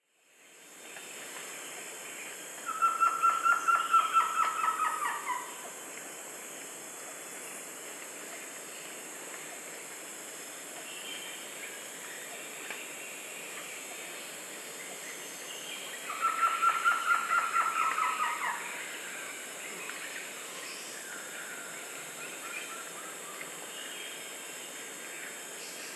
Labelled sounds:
Diard's Trogon (Harpactes diardii)
- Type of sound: song
- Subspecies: diardii
- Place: Lambir Hills National Park, Sarawak, Malaysia
- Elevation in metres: 170
- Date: 2015-07-25 08:00